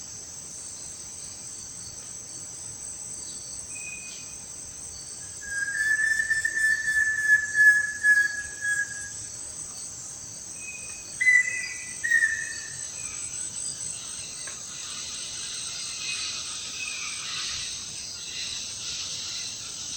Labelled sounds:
Black-faced Antthrush (Formicarius analis)
- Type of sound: song